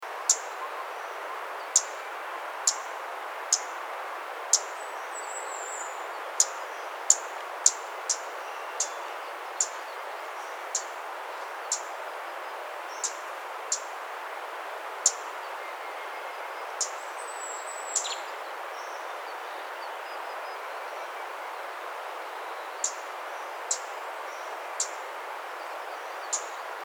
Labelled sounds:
Fire-breasted Flowerpecker (Dicaeum ignipectus)
- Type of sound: call
- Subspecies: ignipectus
- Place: Mishmi Hills, rd up to Muyudia hotel, Arunachal Pradesh, India
- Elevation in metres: 2000
- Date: 2013-04-09 12:28